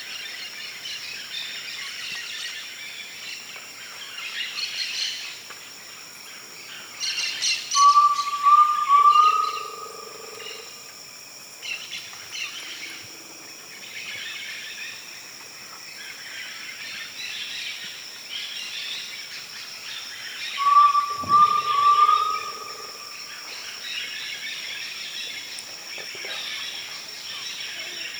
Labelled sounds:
Undulated Tinamou (Crypturellus undulatus)
- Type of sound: song